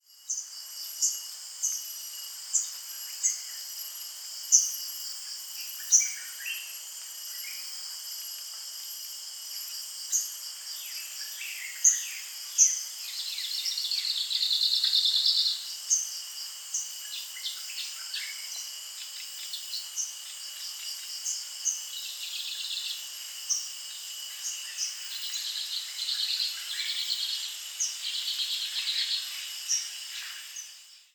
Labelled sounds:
Arctic Warbler (Phylloscopus borealis)
- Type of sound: call, subsong
- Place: Chek Jawa, Pulau Ubin, Singapore
- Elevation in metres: 30
- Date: 2021-04-11 08:30